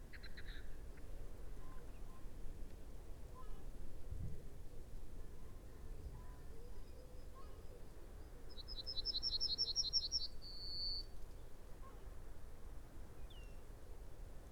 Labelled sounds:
Yellowhammer (Emberiza citrinella)